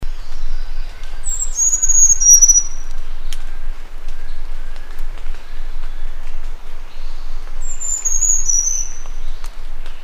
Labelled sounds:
Small Niltava (Niltava macgrigoriae)
- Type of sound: call
- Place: Eaglenest Wildlife Sanctuary, Arunachal Pradesh, India
- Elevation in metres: 1800
- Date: 2011-04-21 08:00